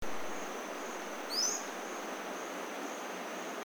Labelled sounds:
White-browed Purpletuft (Iodopleura isabellae)
- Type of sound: call
- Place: Cujubim, Rondônia, Brazil
- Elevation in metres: 110
- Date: 2014-11-06 06:30
- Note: FCF1178 - Fonoteca Casa da Floresta